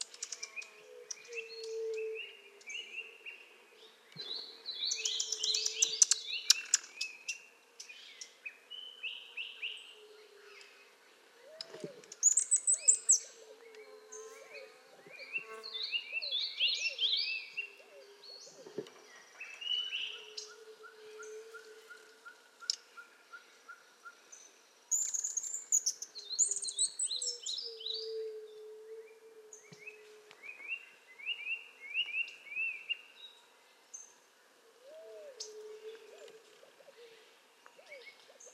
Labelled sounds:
Cinnamon Hummingbird (Amazilia rutila)
- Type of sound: call, flight-chase calls
- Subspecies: diluta
- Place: Pichilingue Road, Sinaloa, Mexico
- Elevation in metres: 200
- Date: 2019-04-18 08:34